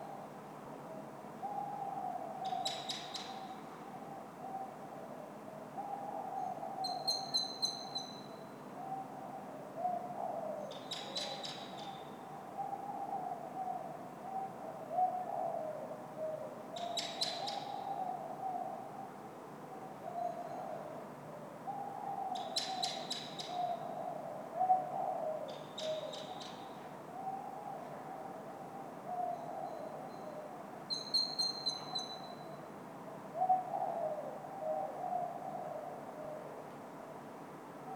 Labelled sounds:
Chinese Blackbird (Turdus mandarinus)